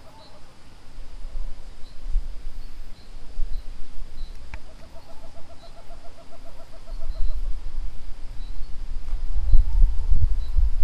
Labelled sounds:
Koepcke's Screech Owl (Megascops koepckeae)
- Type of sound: song